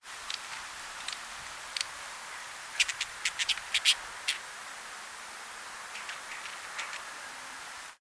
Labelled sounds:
Black Metaltail (Metallura phoebe)
- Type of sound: call
- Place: Aija, Ancash, Peru
- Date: 2008-07-26 16:00
- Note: ID certainty 100%. (Archiv. tape 532 side A track 147 seq. A)